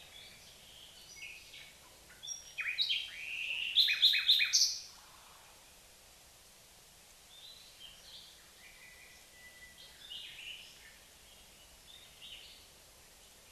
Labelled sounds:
Common Nightingale (Luscinia megarhynchos)
- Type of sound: song